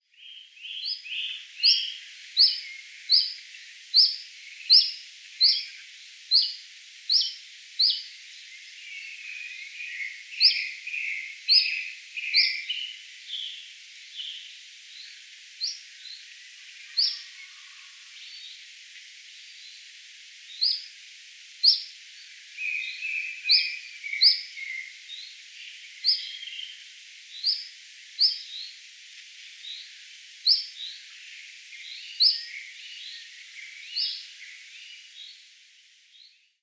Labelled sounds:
Common Chiffchaff (Phylloscopus collybita)
- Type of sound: call, swee(a) & sweee- variations, sweea
- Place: Grünkraut-West RV, near Ravensburg, Baden-Württemberg, Germany
- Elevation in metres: 600
- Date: 2017-04-20 19:30